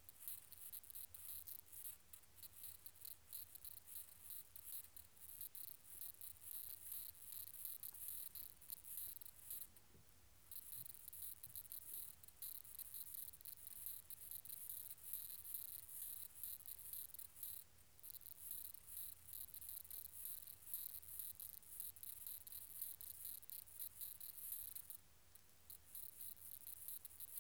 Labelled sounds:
Stripe-winged Grasshopper (Stenobothrus lineatus)
- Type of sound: courtship song